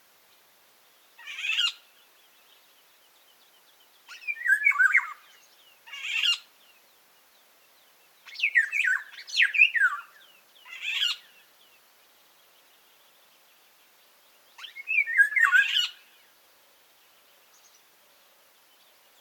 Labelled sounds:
Eurasian Golden Oriole (Oriolus oriolus)
- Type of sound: song